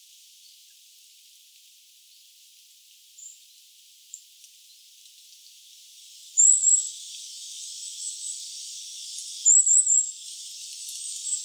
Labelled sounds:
Goldcrest (Regulus regulus)
- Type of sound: call